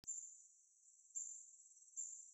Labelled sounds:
Yellow-olive Flatbill (Tolmomyias sulphurescens)
- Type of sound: call
- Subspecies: aequatorialis
- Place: Loja, Ecuador
- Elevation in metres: 480
- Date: 2014-04-17 06:30